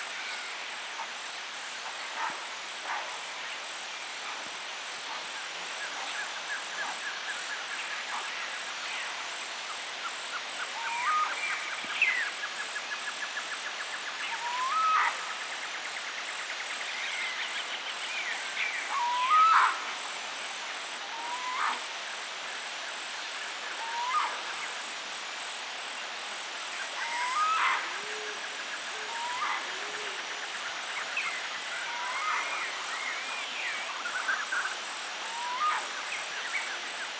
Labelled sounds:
Greater Ani (Crotophaga major)
- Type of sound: call
- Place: Rio Araguaia, Parque Estadual do Cantão, Pium, Tocantins, Brazil
- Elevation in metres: 170
- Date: 2000-01-24 9:10
- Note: DCB 304-7